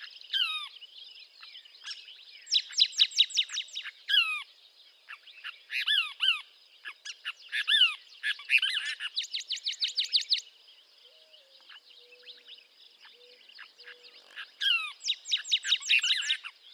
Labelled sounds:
Canyon Towhee (Melozone fusca)
- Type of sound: dawn song